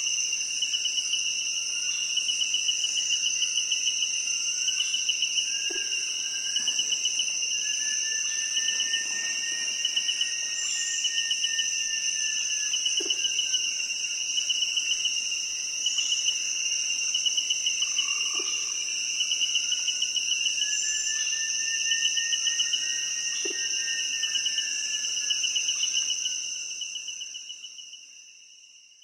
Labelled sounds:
Chocolate-backed Kingfisher (Halcyon badia)
- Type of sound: song